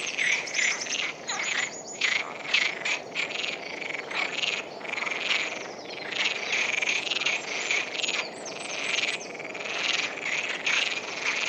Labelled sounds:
Iberian Green Frog (Pelophylax perezi)